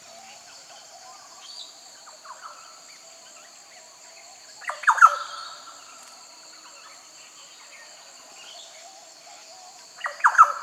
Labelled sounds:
Green Oriole (Oriolus flavocinctus)
- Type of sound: song